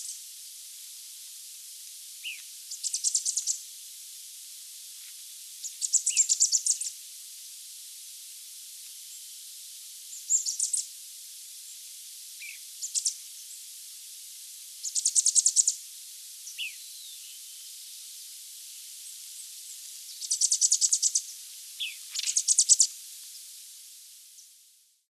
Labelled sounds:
Tamarugo Conebill (Conirostrum tamarugense)
- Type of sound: song